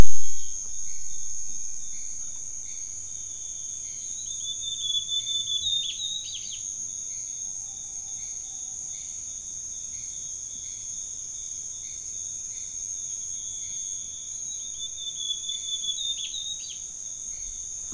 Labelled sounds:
Amazonian Grosbeak (Cyanoloxia rothschildii)
- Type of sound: song
- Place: Brazil
- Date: 2009-04-14